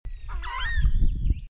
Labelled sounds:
Southern Screamer (Chauna torquata)
- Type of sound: call
- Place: laguna bombacha, dep presidente hayes, Paraguay
- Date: 2008-10-17